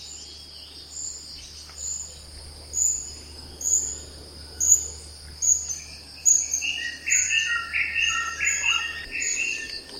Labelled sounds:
Blue-eared Kingfisher (Alcedo meninting)
- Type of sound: call
- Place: Rainforest Discovery Center, Forest Trail, Sepilok, Sandakan, Sabah, Malaysia
- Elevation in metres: 20
- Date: 2015-01-10 08:00